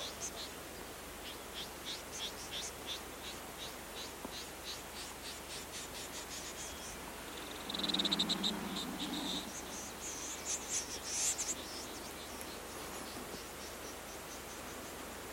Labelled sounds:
Pin-tailed Snipe (Gallinago stenura)
- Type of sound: song